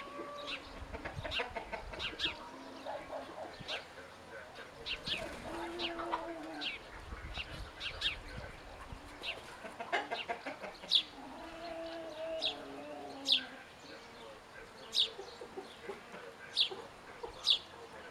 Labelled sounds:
Eurasian Tree Sparrow (Passer montanus)
- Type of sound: song